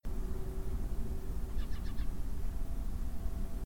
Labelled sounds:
Ring Ouzel (Turdus torquatus)
- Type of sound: nocturnal flight call
- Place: Great Britain, North Yorkshire, England, United Kingdom
- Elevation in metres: 30
- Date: 2020-04-23 00:30